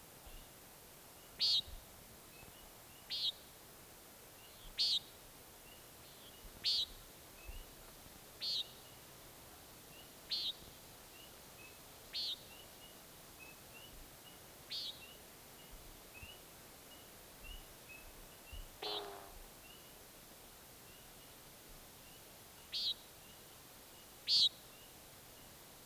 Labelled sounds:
Common Nighthawk (Chordeiles minor)
- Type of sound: flight call, song
- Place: Kawartha Lakes (near Kirkfield), Kawartha Lakes, Ontario, Canada
- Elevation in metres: 260
- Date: 2023-05-25 22:00